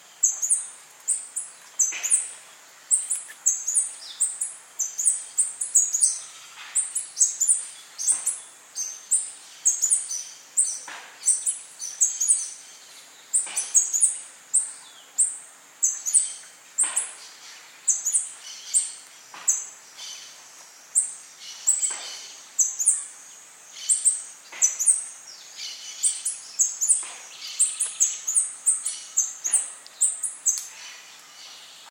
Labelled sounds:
Pearly-breasted Conebill (Conirostrum margaritae)
- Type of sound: song